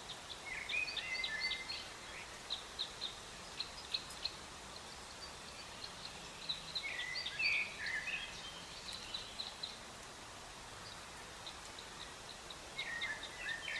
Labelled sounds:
Red Crossbill (Loxia curvirostra)